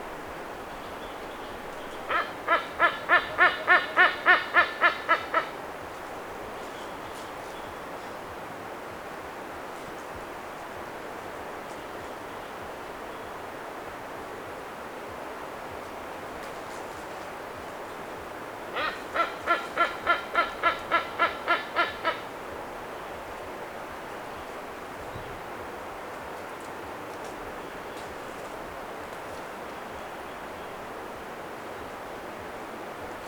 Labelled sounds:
Silvery-cheeked Hornbill (Bycanistes brevis)
- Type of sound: call